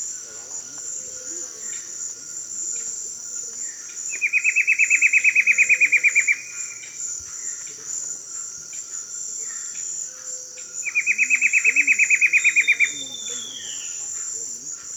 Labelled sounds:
Tapajos Fire-eye (Pyriglena similis)
- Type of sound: song